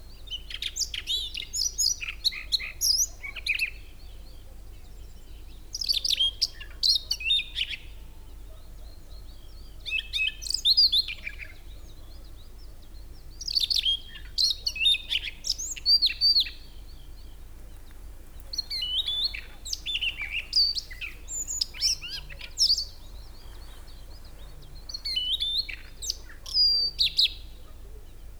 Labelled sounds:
Siberian Rubythroat (Calliope calliope)
- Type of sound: song